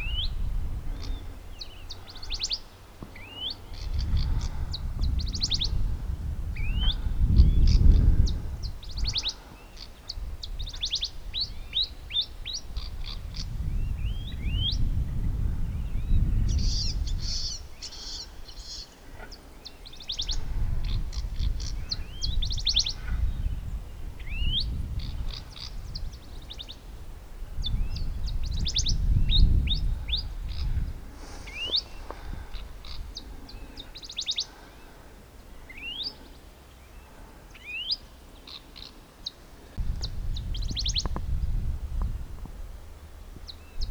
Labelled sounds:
Wailing Cisticola (Cisticola lais)
- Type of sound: call